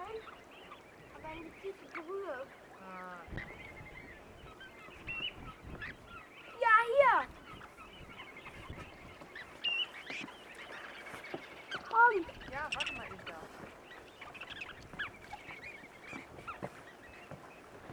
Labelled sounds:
Dunlin (Calidris alpina)